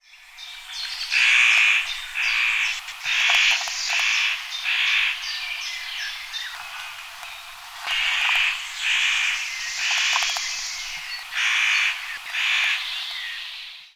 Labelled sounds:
Spotted Nutcracker (Nucifraga caryocatactes)
- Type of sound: call
- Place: Białowieża, Podlaskie Voivodeship, Poland
- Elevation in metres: 150
- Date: 2011-05-22 07:00